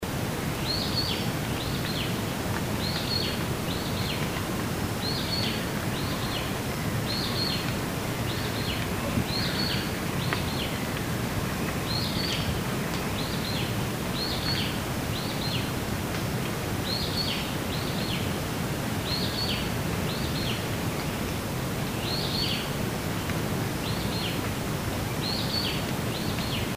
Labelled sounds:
Dot-backed Antbird (Hylophylax punctulatus)
- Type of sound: song
- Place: Right bank of Rio Teles Pires, Jacareacanga, Para, Brazil
- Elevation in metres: 190
- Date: 2009-06-04 07:00
- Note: espontaneous vocalization, two birds